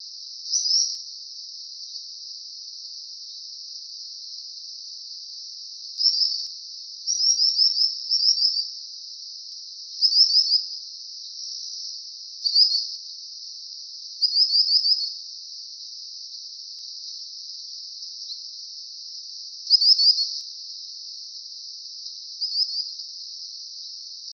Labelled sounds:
Common Sandpiper (Actitis hypoleucos)
- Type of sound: flight call
- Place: Momas, Pyrénées-Atlantiques, Aquitaine, France
- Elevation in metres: 150
- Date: 2013-08-10 11:00